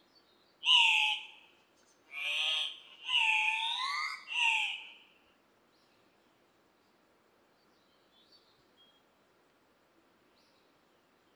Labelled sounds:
Andean Cock-of-the-rock (Rupicola peruvianus)